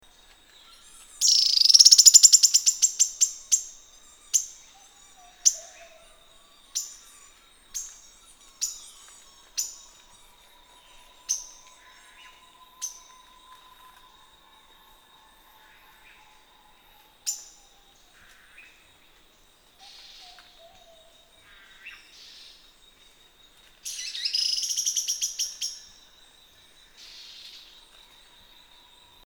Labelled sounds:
Grey-throated Leaftosser (Sclerurus albigularis)
- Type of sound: call
- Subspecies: zamorae
- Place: Wildsumaco, 5km NW Guagua Sumaco, Napo, Ecuador
- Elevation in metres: 1300
- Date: 2011-01-27 06:30
- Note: chatter call in response to playback of XC72494